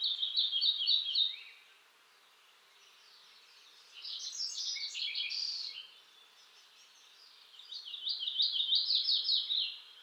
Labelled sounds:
Painted Whitestart (Myioborus pictus)
- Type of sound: song